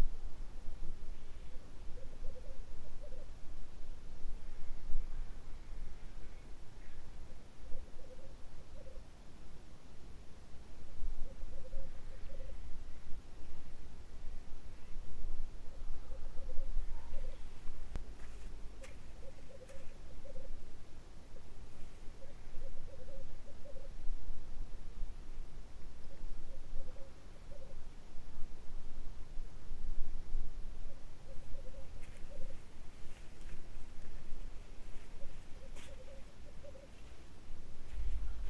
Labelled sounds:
Black Grouse (Lyrurus tetrix)